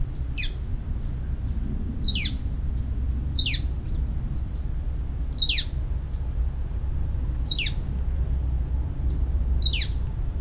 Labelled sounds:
Social Flycatcher (Myiozetetes similis)
- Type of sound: call
- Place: Pipeline Road, Soberania National Park, Panama
- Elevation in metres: 70
- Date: 2017-12-12 09:22